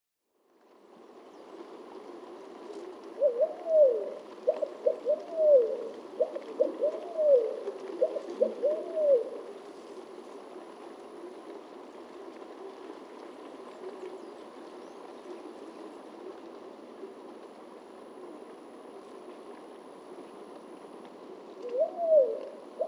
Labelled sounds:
Pale-vented Pigeon (Patagioenas cayennensis)
- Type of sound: song
- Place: Colakreek, Para, Suriname
- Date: 2014-03-22 11:45